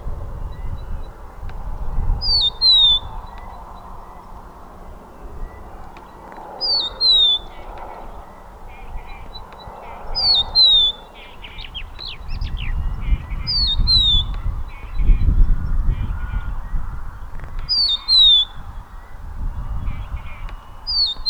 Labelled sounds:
Rufous-naped Lark (Mirafra africana)
- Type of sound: call